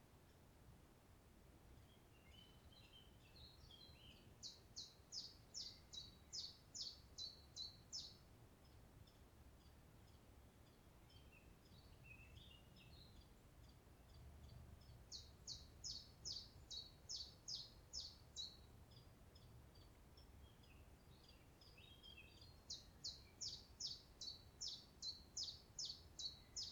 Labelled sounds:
Common Chiffchaff (Phylloscopus collybita)